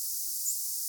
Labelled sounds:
Chipping Sparrow (Spizella passerina)
- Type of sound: nocturnal flight call
- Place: Rahway, Union County, New Jersey, United States
- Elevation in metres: 10
- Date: 2022-04-12 23:00